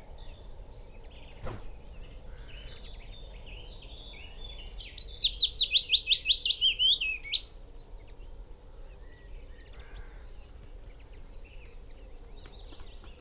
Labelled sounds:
Willow Warbler (Phylloscopus trochilus)
- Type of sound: song